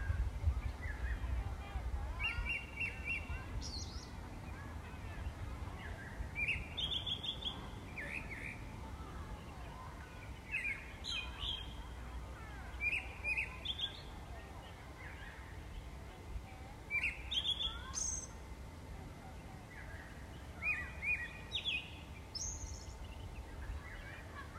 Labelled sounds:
Black-breasted Thrush (Turdus dissimilis)